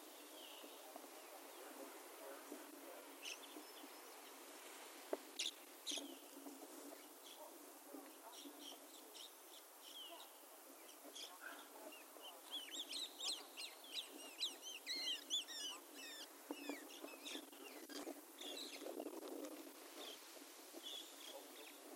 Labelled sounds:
Biscutate Swift (Streptoprocne biscutata)
- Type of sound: call